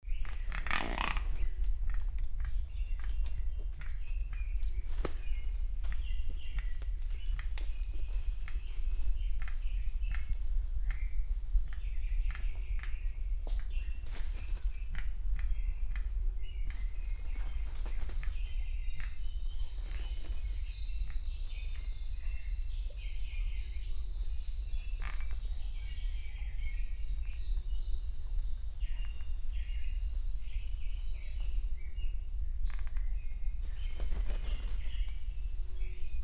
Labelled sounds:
Horned Guan (Oreophasis derbianus)
- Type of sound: call
- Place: El Triunfo Biosphere Reserve, Chiapas, Mexico
- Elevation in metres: 1700
- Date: 2009-03-23 17:00
- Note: not sure if this is a vocalization or bill clacking